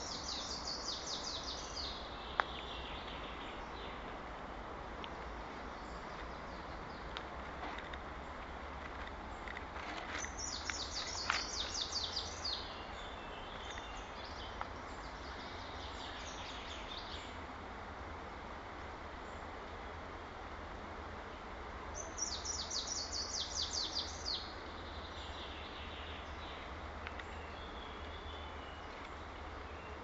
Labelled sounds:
Greenish Warbler (Phylloscopus trochiloides)
- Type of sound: song